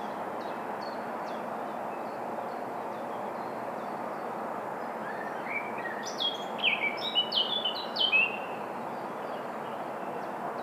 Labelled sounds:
Eurasian Blackcap (Sylvia atricapilla)
- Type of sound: song